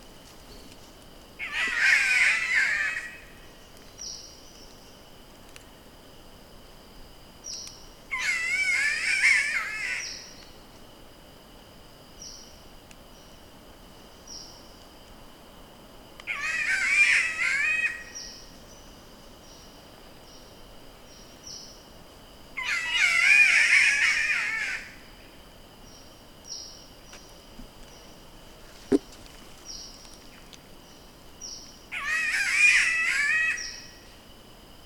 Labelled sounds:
Black-capped Catbird (Ailuroedus melanocephalus)
- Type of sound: call
- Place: Mt. Iri, Owen Stanley Range, Milne Bay Province, Papua New Guinea
- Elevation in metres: 1200
- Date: 2019-09-18 14:00